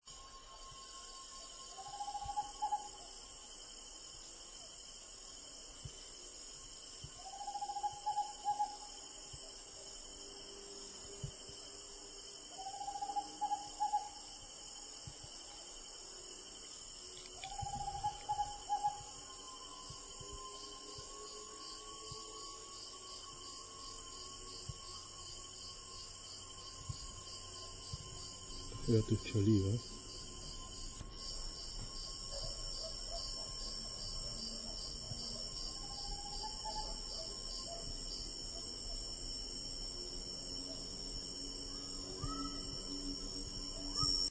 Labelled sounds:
Tropical Screech Owl (Megascops choliba)
- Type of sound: song
- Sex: female, male
- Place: Puerto Iguazú, Iguazú, Misiónes, Argentina
- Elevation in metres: 220
- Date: 1999-10-29 21:00
- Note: Song of one owl of unknown sex. Song somewhat divergent from other Argentinean examples. Recorded in secondary forest near a road